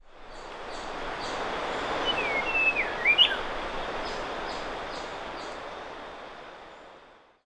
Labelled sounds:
Sooty-headed Wren (Pheugopedius spadix)
- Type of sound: song
- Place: Colombia Montezuma Peak Road, Pueblo Rico, Risaralda, W Andes - Tatama National Park, Colombia
- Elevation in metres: 1300